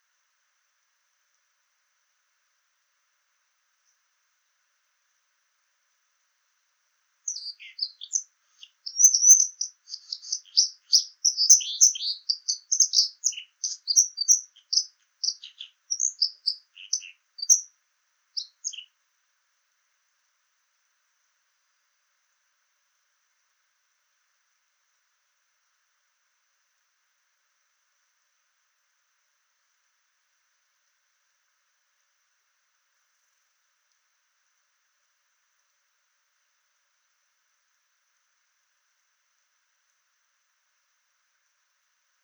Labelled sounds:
White-throated Dipper (Cinclus cinclus)
- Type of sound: song